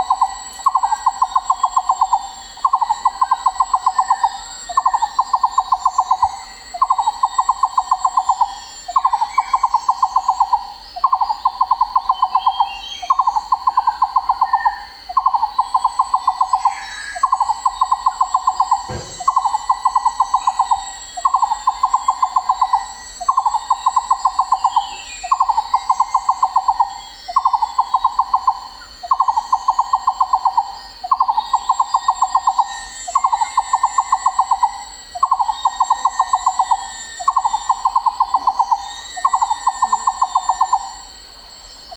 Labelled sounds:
Chinese Barbet (Psilopogon faber)
- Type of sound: song